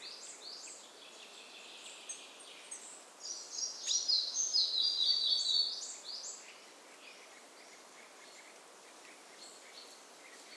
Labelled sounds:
Red-breasted Flycatcher (Ficedula parva)
- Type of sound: song